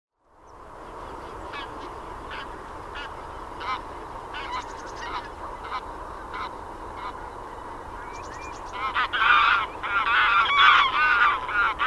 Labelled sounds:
Greylag Goose (Anser anser)
- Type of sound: flight call
- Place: De Haan, West-Vlaanderen, Vlaanderen, Belgium
- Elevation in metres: 0
- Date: 2021-01-09 10:00
- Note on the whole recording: Calls of a some 15 birds flying over